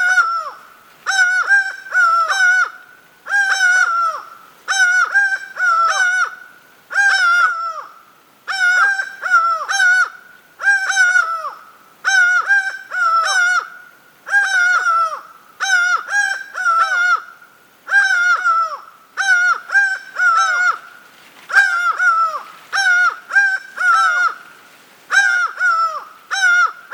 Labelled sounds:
Laughing Falcon (Herpetotheres cachinnans)
- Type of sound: song